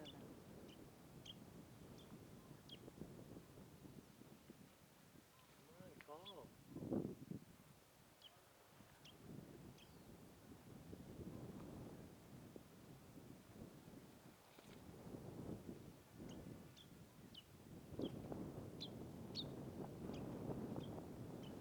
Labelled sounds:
Long-billed Pipit (Anthus similis)
- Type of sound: call
- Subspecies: arabicus
- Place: Bani Aamer, Mesaan, Makkah Province, Saudi Arabia
- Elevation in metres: 2100
- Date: 2021-09-25 09:30